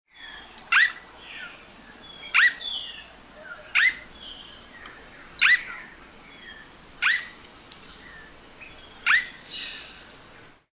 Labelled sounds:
Blue-rumped Manakin (Lepidothrix isidorei)
- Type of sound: song
- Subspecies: isidorei
- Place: Wildsumaco, 5km NW Guagua Sumaco, Napo, Ecuador
- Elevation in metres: 1450
- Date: 2011-01-25 10:30
- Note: Singing from higher undergrowth on steep hillside